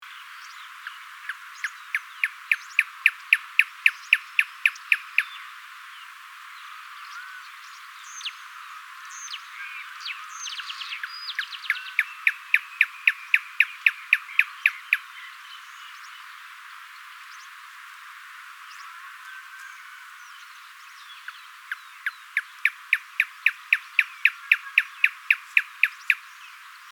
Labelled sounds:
Elegant Crescentchest (Melanopareia elegans)
- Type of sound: song
- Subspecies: elegans
- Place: Ayampe, Manabi, Ecuador
- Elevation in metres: 50
- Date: 2008-01-15 13:20